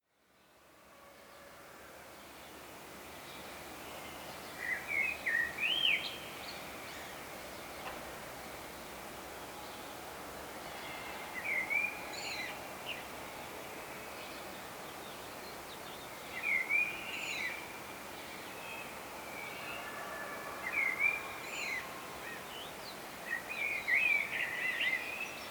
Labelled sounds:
Common Blackbird (Turdus merula)
- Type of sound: song
- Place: Santa Maria, Mato Santo Espírito(near Tavira), Tavira, Faro, Portugal
- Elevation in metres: 30
- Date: 2020-04-08 06:30